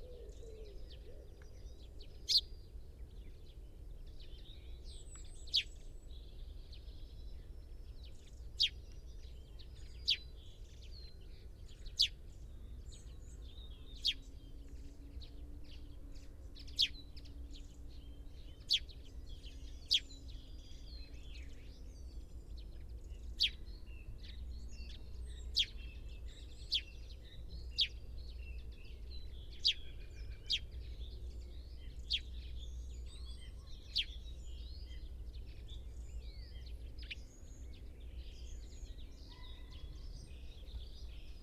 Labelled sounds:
Eurasian Tree Sparrow (Passer montanus)
- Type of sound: call